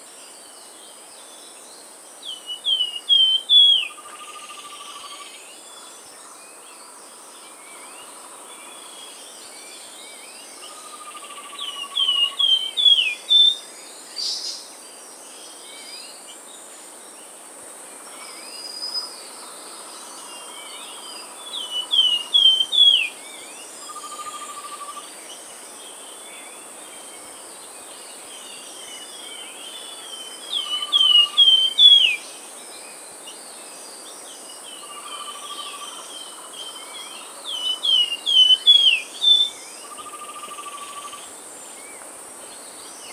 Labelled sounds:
Javan Fulvetta (Alcippe pyrrhoptera)
- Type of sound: call, song
- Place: Cipanas, Cianjur Regency, West Java, Indonesia
- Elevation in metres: 1400
- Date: 2001-09-11 06:50
- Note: Small party, the singing bird very close. Treefall area with secondary vegetation and bananas, inside forest